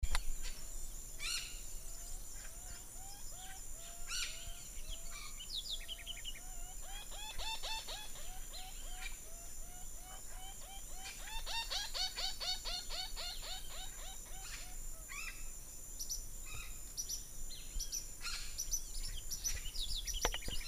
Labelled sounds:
Azure Gallinule (Porphyrio flavirostris)
- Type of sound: call
- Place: Ranch Terre rouge, Mana, French Guiana
- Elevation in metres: 0
- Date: 2020-09-27 09:00